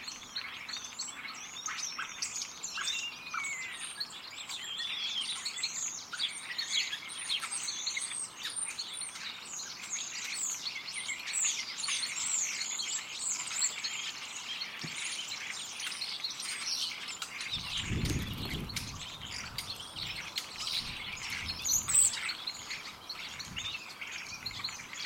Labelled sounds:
Common Starling (Sturnus vulgaris)